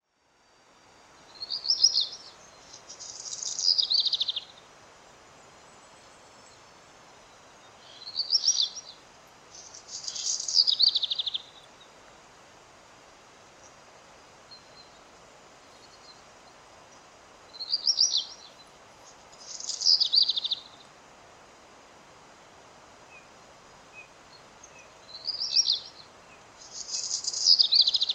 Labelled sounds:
Black Redstart (Phoenicurus ochruros)
- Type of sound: song
- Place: Estuário do Âncora, Caminha, Viana do Castelo, Portugal
- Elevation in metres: 0
- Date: 2024-03-22 18:34